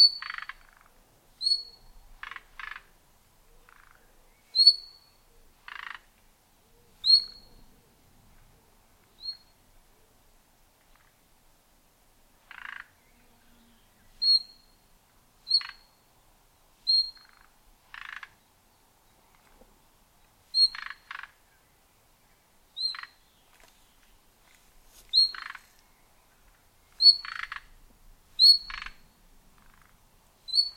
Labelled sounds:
Thrush Nightingale (Luscinia luscinia)
- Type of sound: alarm call